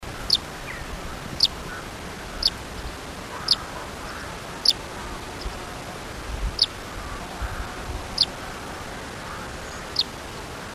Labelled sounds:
Corn Bunting (Emberiza calandra)
- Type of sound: alarm call
- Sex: male
- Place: Mynbaev, Zhambyl District, Almaty Province, Kazakhstan
- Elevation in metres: 800
- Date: 2009-04-19 12:30